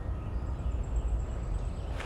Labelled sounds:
Blackpoll Warbler (Setophaga striata)
- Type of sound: song
- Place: Windsor, Essex County, Ontario, Canada
- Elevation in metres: 180
- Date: 2022-05-17 07:03